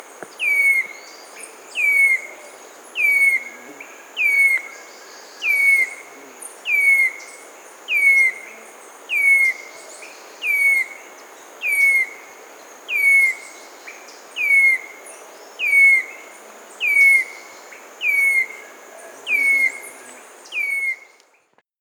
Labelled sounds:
Slaty-capped Shrike-Vireo (Vireolanius leucotis)
- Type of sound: song
- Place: Reserva Natural La Isla Escondida, Orito, Putumayo, Colombia
- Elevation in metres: 850
- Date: 2020-12-02 08:00